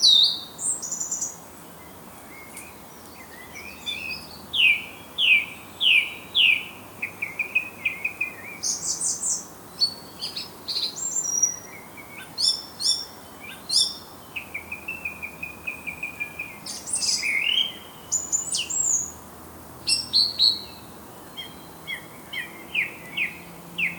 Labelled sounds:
Song Thrush (Turdus philomelos)
- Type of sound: song